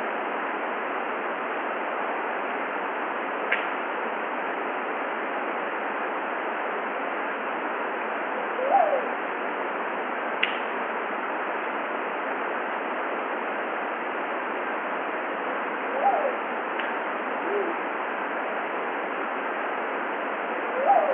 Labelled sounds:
African Wood Owl (Strix woodfordii)
- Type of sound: call